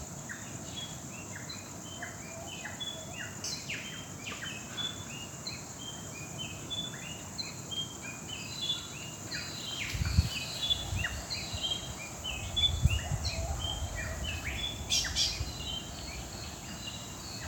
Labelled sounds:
Large-billed Gerygone (Gerygone magnirostris)
- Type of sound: song
- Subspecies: magnirostris
- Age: adult
- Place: Nightcliff, Darwin Municipality, Northern Territory, Australia
- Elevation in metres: 10
- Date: 2022-01-14 06:18
- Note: typical morning song